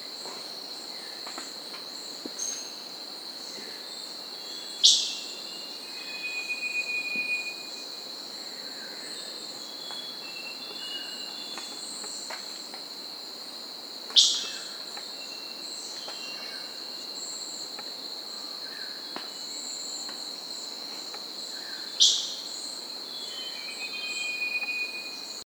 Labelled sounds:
Papuan Treecreeper (Cormobates placens)
- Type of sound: song